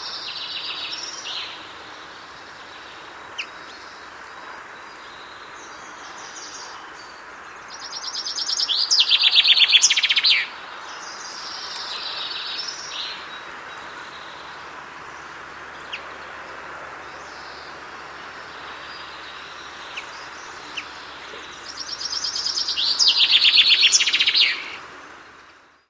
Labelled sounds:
Common Chaffinch (Fringilla coelebs)
- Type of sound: song